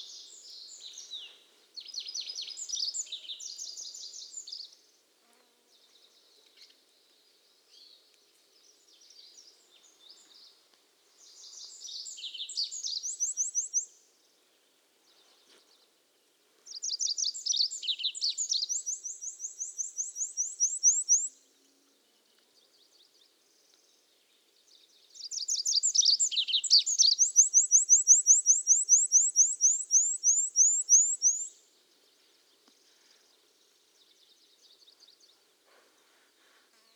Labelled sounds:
Olive-backed Pipit (Anthus hodgsoni)
- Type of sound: song